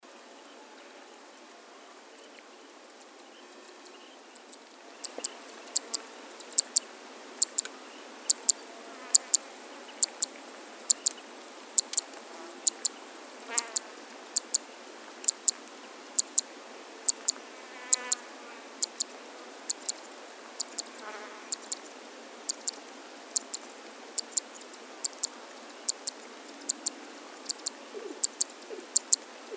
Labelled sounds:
Zitting Cisticola (Cisticola juncidis)
- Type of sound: flight call, song
- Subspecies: tinnabulans
- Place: Phnom Krom Marsh, nr Siem Reap, Cambodia
- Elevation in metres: 10
- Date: 2013-03-13 07:20
- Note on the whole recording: Same wet rice field and probably the same individual as on XC157177. Different individual to XC128069